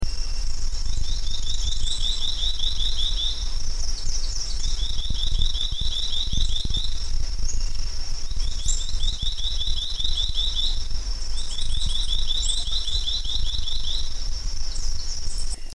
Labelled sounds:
Olivaceous Greenlet (Hylophilus olivaceus)
- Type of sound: song
- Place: Cajanuma, Podocarpus NP, Ecuador
- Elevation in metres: 1300
- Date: 2006-01-14 9:10